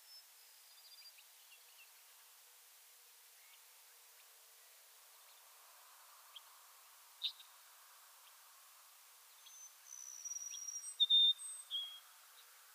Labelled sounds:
Cassin's Sparrow (Peucaea cassinii)
- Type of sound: song